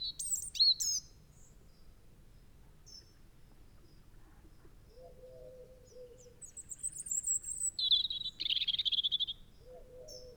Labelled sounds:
European Robin (Erithacus rubecula)
- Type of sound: song